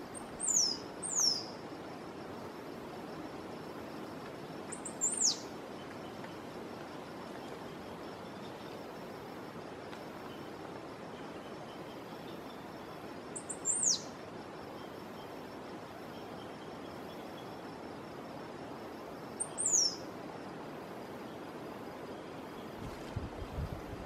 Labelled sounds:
Yellow-throated Tanager (Iridosornis analis)
- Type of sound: song